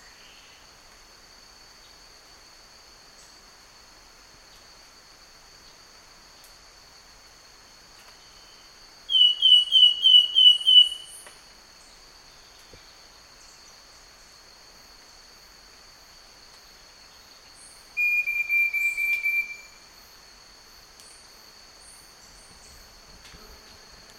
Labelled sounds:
Wing-banded Wren (Microcerculus bambla)
- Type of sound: song